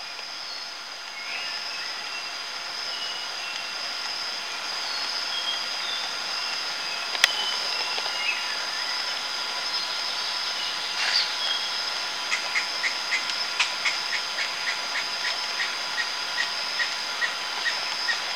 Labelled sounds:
Northern Nightingale-Wren (Microcerculus philomela)
- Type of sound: song